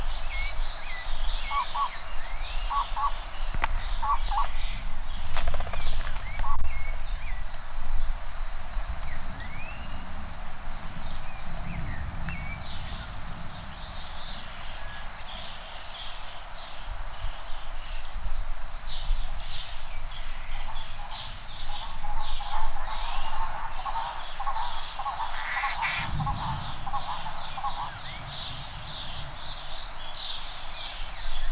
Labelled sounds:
Turquoise-browed Motmot (Eumomota superciliosa)
- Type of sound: song
- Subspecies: bipartita
- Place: Mapastepec MW road, Chiapas, Mexico
- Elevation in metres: 40
- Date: 2007-06-12 10:00